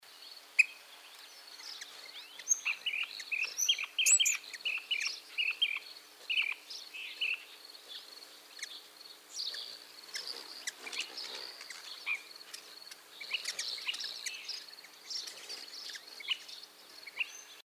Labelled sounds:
Ash-throated Flycatcher (Myiarchus cinerascens)
- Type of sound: call
- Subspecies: cinerascens
- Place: Portal, Arizona, United States
- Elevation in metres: 1400
- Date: 2011-07-12 06:45
- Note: kip call at start, interaction call series, isolated various calls toward end